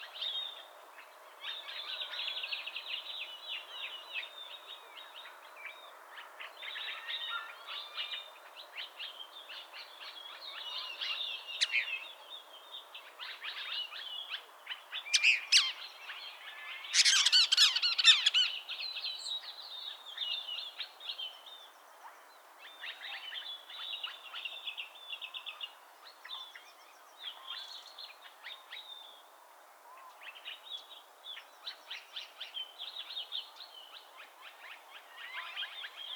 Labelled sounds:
Cassin's Kingbird (Tyrannus vociferans)
- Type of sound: call